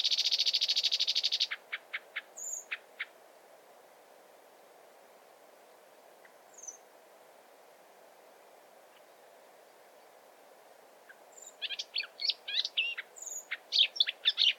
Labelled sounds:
Marsh Warbler (Acrocephalus palustris)
- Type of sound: song